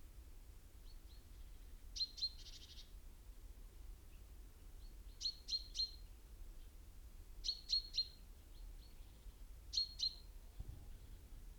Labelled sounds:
Great Tit (Parus major)
- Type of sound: call